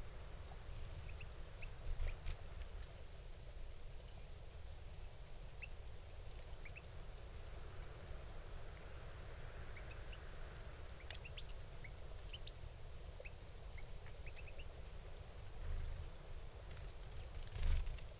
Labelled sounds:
European Goldfinch (Carduelis carduelis)